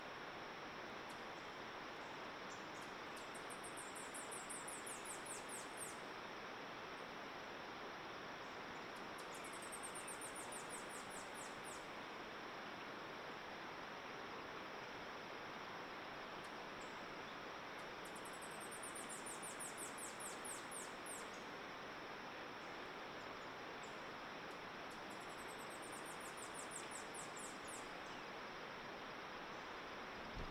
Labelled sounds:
Orange-eared Tanager (Chlorochrysa calliparaea)
- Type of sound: song
- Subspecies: fulgentissima
- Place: Miguelito Pipeline Rd., Cochabamba dept., Bolivia
- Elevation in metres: 1700
- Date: 2021-04-02 12:50